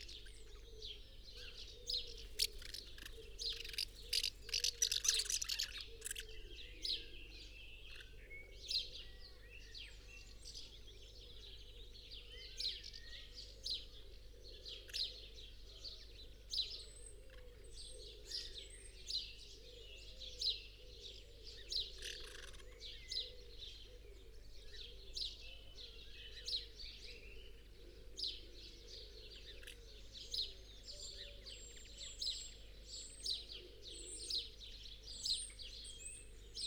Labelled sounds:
Common House Martin (Delichon urbicum)
- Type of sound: call, flight call
- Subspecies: urbicum
- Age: adult
- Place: Ryedale District (near Helperthorpe), North Yorkshire, England, United Kingdom
- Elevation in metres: 80
- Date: 2023-05-29 05:29
- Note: House martin call ... not edited ... background noise